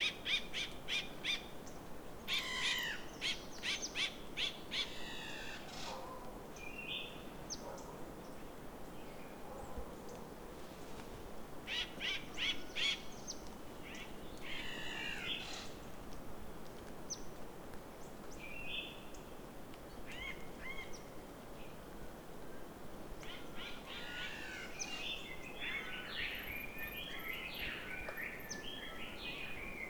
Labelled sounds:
Northern Mountain Cacique (Cacicus leucoramphus)
- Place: Ibague, Tolima, Colombia
- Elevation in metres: 2500
- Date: 2023-03-16 07:00